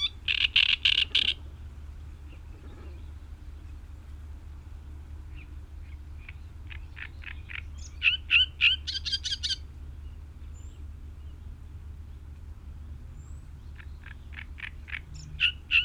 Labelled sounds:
Great Reed Warbler (Acrocephalus arundinaceus)
- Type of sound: song